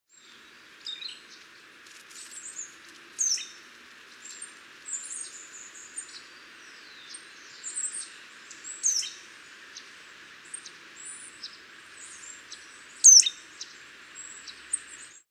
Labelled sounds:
Large-footed Finch (Pezopetes capitalis)
- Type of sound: call
- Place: Mirador de Quetzales, km70 Cerro de la Muerte, San José, Costa Rica
- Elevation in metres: 2750
- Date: 2010-03-18 07:50
- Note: (Background: Sooty-capped Bush Tanager, Rufous-collared Sparrow)